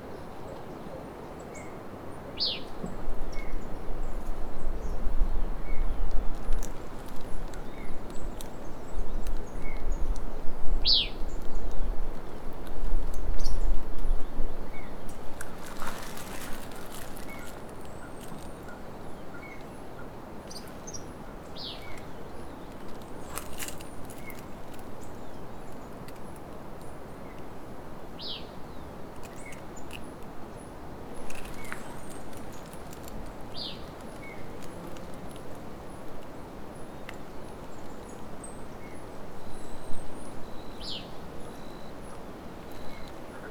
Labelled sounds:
Mountain Elaenia (Elaenia frantzii)
- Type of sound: song